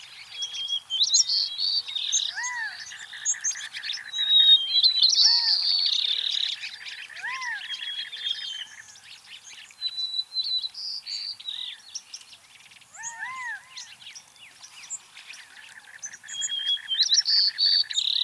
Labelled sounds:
White-crowned Sparrow (Zonotrichia leucophrys)